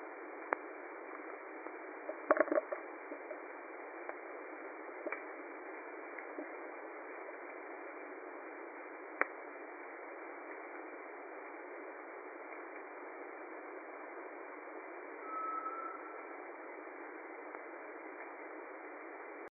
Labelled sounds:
Solitary Tinamou (Tinamus solitarius)
- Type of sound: call